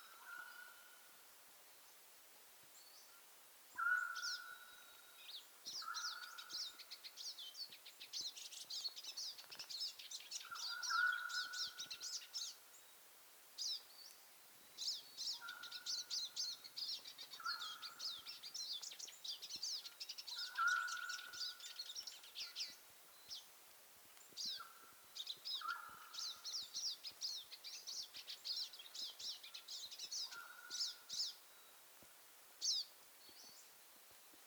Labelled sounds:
Pine Siskin (Spinus pinus)